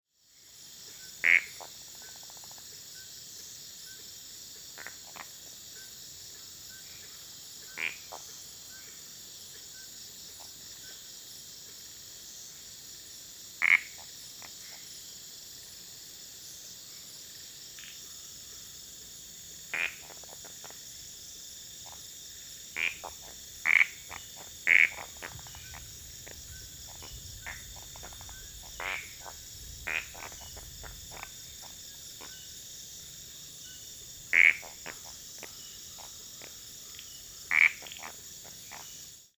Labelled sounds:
Common Tree Frog (Polypedates leucomystax)
- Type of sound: advertisement call
- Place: Pasoh Forest Reserve, Negeri Sembilan, Malaysia
- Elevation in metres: 280
- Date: 2012-10-12 19:00